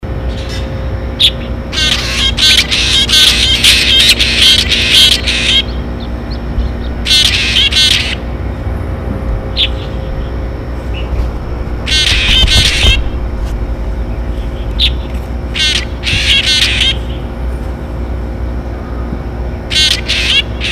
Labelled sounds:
Black Drongo (Dicrurus macrocercus)
- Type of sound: Call
- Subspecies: harterti
- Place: Shenkeng, Taipei County, Taiwan
- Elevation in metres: 10
- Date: 2008-04-14 6:44
- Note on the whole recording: N24°59’59.18 E121°36’42.72